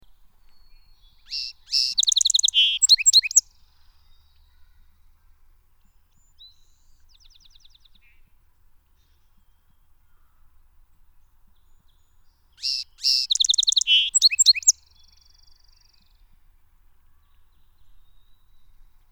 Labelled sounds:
Song Sparrow (Melospiza melodia)
- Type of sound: song
- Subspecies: morphna
- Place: American Camp, San Juan Island National Historical Park, San Juan Co., Washington, United States
- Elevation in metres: 5
- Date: 2011-04-22 11:20